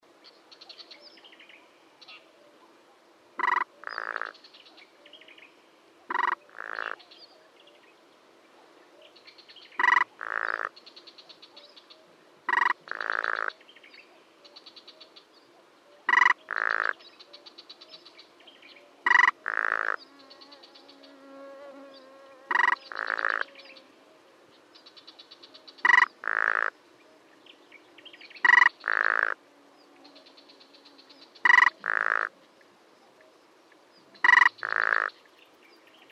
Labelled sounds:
Swinhoe's Rail (Coturnicops exquisitus)
- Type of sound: song
- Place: Wu'erqihan, Yakeshi, Hulunbeier Shi, Neimenggu Zizhiqu, China
- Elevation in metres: 780
- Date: 2017-07-09 23:30
- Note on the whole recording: Unedited part of a lengthy recording. Bird in a small (300 x 500 metre) marsh/wet meadow & vocalising after dark. Very secretive - approached close but 60 centemetre tall, dense grass prevented me from seeing it. Not uncommon in the Wu'erqihan area - this was one of 25 different birds that I heard during the period 4-13 July 2017. I made sound recordings of just three of them